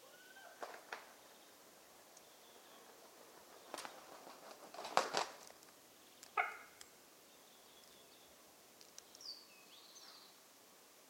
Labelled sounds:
Northern Goshawk (Accipiter gentilis)
- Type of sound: call